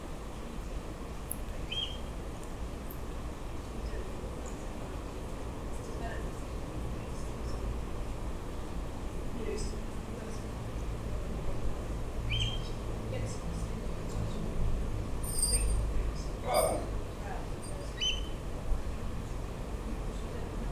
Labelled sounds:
Eurasian Oystercatcher (Haematopus ostralegus)
- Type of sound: flight call, nocturnal flight call
- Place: Great Britain (near Winchester), Hampshire, England, United Kingdom
- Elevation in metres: 40
- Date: 2020-08-06 23:13